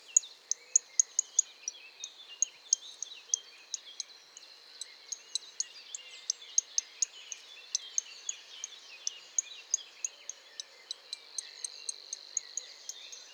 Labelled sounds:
Common Grasshopper Warbler (Locustella naevia)
- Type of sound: "pik" call, call, flight call, various calls
- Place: Gif-sur-Yvette, Essonne, Île-de-France, France
- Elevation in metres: 70
- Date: 2020-06-20 05:00